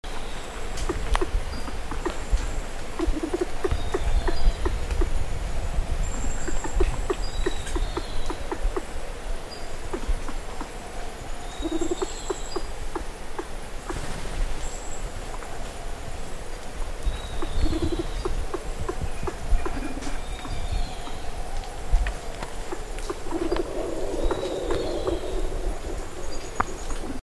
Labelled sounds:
Amazonian Motmot (Momotus momota)
- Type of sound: call
- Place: Tucurui dam, left bank of the lake, Brazil
- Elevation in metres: 70
- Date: 2008-07-15 05:30
- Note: the 'tuc, tuc' calls